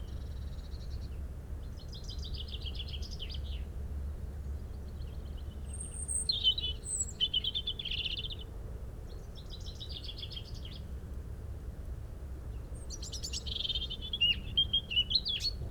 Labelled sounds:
European Robin (Erithacus rubecula)